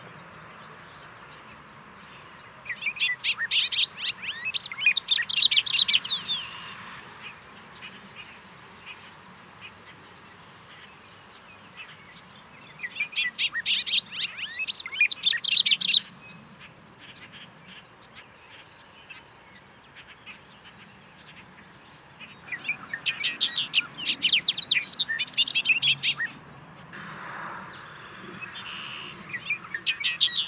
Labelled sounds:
Bobolink (Dolichonyx oryzivorus)
- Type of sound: song
- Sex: male
- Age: adult
- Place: Woodmont Orchard Hollis, Hillsborough County, New Hampshire, United States
- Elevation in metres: 120
- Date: 2021-06-15 06:30